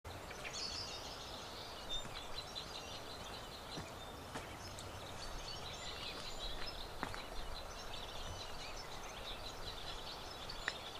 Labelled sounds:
Red Crossbill (Loxia curvirostra)
- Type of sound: call, song
- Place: refugio de la serpiente, estepa, Sevilla, Andalucía, Spain
- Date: 2015-02-23